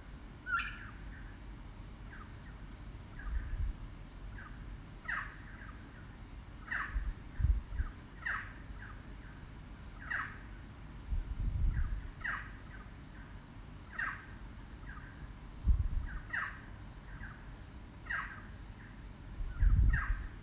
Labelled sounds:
Little Friarbird (Philemon citreogularis)
- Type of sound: call